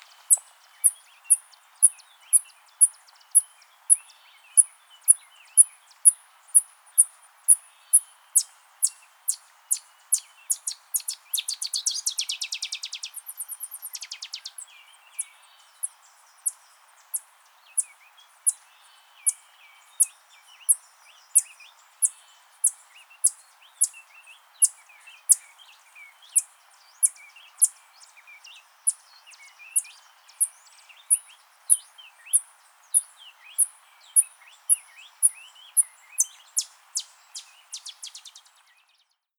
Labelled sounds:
Common Bush Tanager (Chlorospingus flavopectus)
- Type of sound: song
- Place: Guacamayos Ridge, Napo, Ecuador
- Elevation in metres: 2200
- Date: 2017-09-17 06:00
- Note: same ind. as XC386734